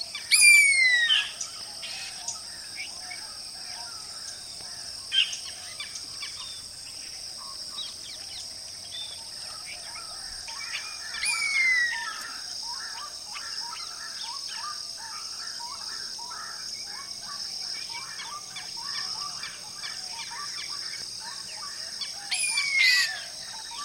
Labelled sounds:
Indian Pitta (Pitta brachyura)